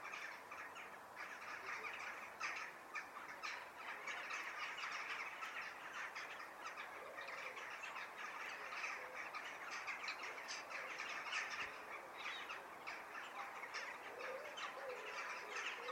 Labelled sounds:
Western Jackdaw (Coloeus monedula)